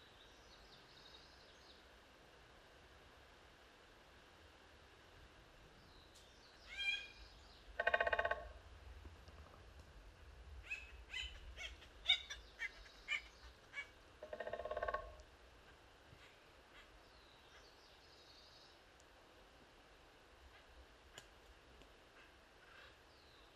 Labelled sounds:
Acorn Woodpecker (Melanerpes formicivorus)